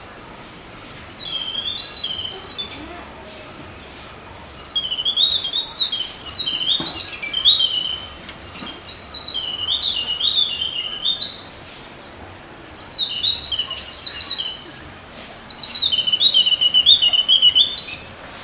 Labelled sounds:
Yellow-billed Babbler (Argya affinis)
- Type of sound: song
- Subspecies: taprobanus
- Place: Kitulgala, Kegalle, Sabaragamuwa Province, Sri Lanka
- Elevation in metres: 80
- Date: 2016-12-01 07:30